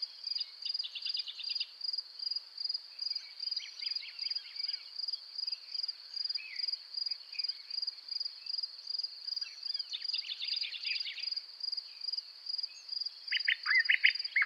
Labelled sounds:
Curve-billed Thrasher (Toxostoma curvirostre)
- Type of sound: song